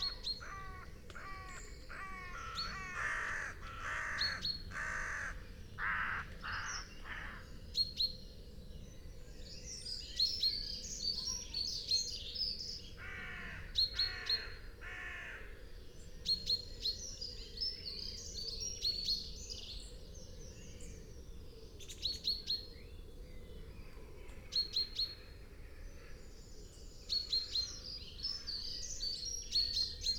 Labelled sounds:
Carrion Crow (Corvus corone)
- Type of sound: call
- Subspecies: corone
- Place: Ryedale District, (near Helperthorpe), North Yorkshire, England, United Kingdom
- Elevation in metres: 80
- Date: 2019-03-26 05:32